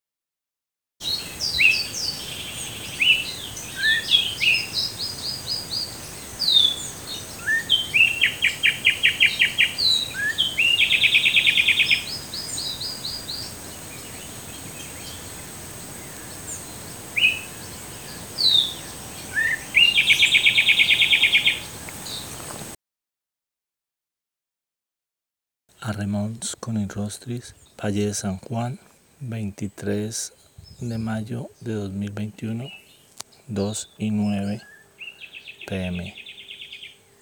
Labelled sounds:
Black-striped Sparrow (Arremonops conirostris)
- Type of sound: song
- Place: Valle de San Juan, Tolima, Colombia
- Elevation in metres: 620
- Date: 2021-05-23 14:00